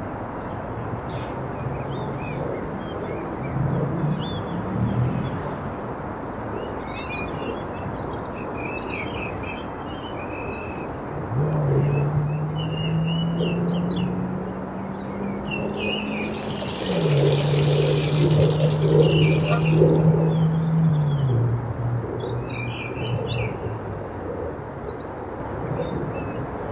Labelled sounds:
Canada Goose (Branta canadensis)
- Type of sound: call